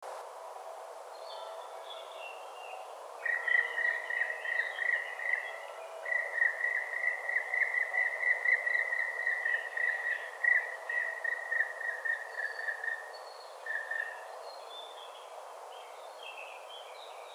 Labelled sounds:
Black Woodpecker (Dryocopus martius)
- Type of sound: flight call
- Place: Augsburg, Hugenotten Weg -7brusta.nihol, Germany
- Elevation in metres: 500
- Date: 2016-07-09 07:00